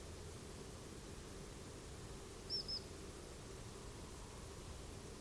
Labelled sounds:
Common Kingfisher (Alcedo atthis)
- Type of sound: flight call, nocturnal flight call
- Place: Tjele, Viborg Municipality, Central Denmark Region, Denmark
- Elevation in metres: 10
- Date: 2023-07-29 01:30